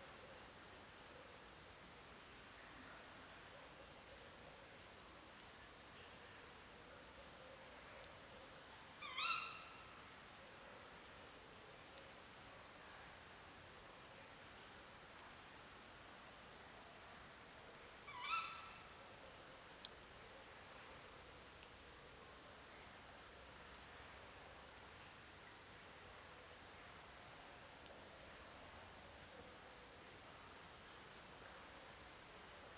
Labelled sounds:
Tawny Owl (Strix aluco)